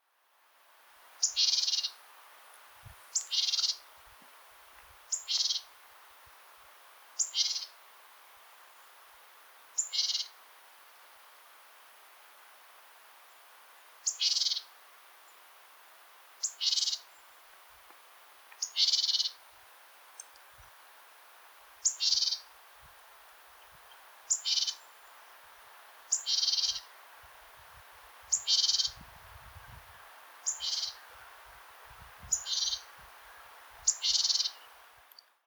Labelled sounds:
Japanese Tit (Parus minor)
- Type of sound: call
- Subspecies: nubicolus
- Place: Phou Keng, Phonsavan, Xiangkhouang, Laos
- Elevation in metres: 1200
- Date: 2022-12-31 16:15